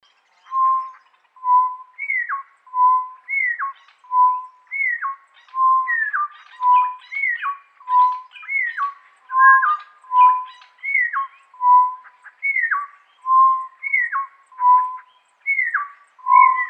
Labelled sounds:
East Coast Boubou (Laniarius sublacteus)
- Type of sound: duet
- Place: Arabuko-Sokoke Forest, Kenya
- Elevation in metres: 60
- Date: 2018-12-03 11:29